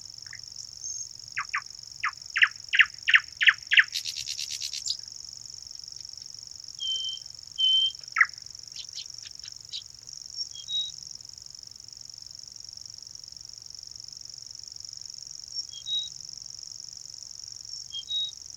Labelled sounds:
Thrush Nightingale (Luscinia luscinia)
- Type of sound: song